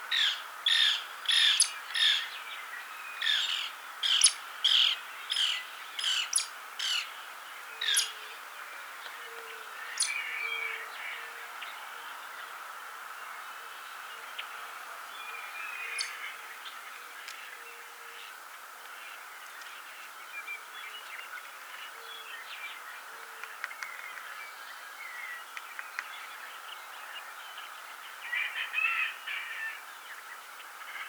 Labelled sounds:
Lewis's Woodpecker (Melanerpes lewis)
- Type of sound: call